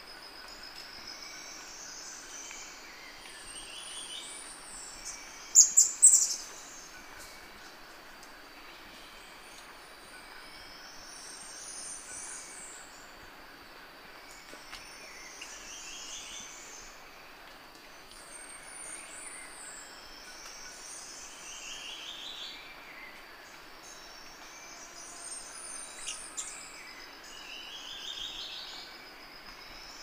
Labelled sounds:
Roraiman Flycatcher (Myiophobus roraimae)
- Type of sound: call, song
- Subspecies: rufipennis
- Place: Puerto Minero, Zamora-Chinchipe, Ecuador
- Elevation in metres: 1400
- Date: 2012-04-07 07:00
- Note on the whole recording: response to playback from a single individual in somewhat stunted forest on the edge of taller foothill forest. This bird was giving quiet agitated calls from a perch about 2m above the ground in dense growth, with some minor movement between calls. The best calls are at 1m24s; songs at 37s and 1m18s